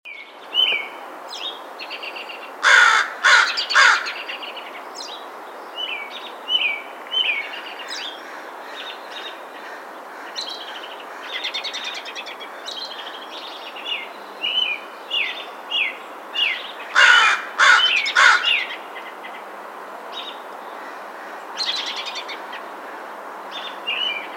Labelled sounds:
American Robin (Turdus migratorius)
- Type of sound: call, song
- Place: 2310 North Wygant Street, North Portland, Multnomah County, Oregon, United States
- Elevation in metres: 60
- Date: 2020-02-17 07:06